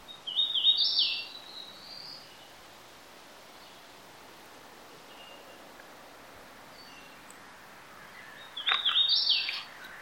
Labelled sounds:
Hooded Warbler (Setophaga citrina)
- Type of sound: song
- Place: Burrillville, Providence County, Rhode Island, United States
- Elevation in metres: 170
- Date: 2015-05-25 14:30
- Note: Recorded with Canon EOS Rebel T3i built-in mic. Filtered for noise and slightly amplified with Audacity. First thought to be an aberrant Magnolia Warbler song, but investigated and confirmed Hooded. Apparent overshoot migrant. Habitat: Deciduous secondary forest with abundant Mountain Laurel undergrowth. Behavior: Perched 20 ft up in Red Oak just above dense Mountain Laurel giving several songs, eating caterpillars, and preening. Song frequency is approximately that which is heard in recording, so maybe once in every 10 seconds. Plumage: Adult male. Conditions: Moderate wind from south (probably the cause of this overshoot), partly cloudy, 75 F. Afternoon